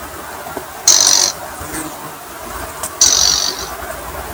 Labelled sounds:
Blyth's Reed Warbler (Acrocephalus dumetorum)
- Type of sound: alarm call
- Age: juvenile
- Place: Säter Municipality, Dalarnas län, Sweden
- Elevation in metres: 120
- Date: 2016-08-04 16:00
- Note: A couple of juveniles are disturbed in the habitat and start to alarm at playback of song